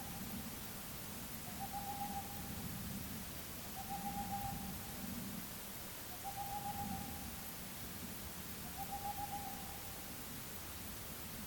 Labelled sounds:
Boreal Owl (Aegolius funereus)
- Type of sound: song